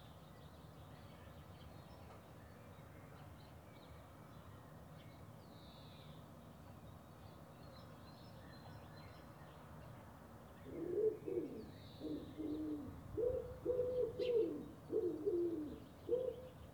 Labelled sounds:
Common Wood Pigeon (Columba palumbus)